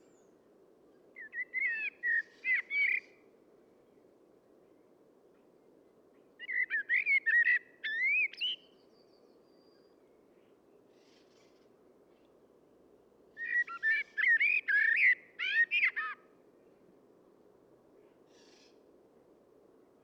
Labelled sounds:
Common Blackbird (Turdus merula)
- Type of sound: song